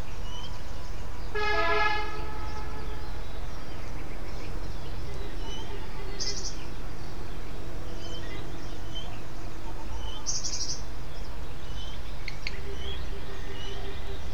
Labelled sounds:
White-bellied Blue Robin (Sholicola albiventris)
- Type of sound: song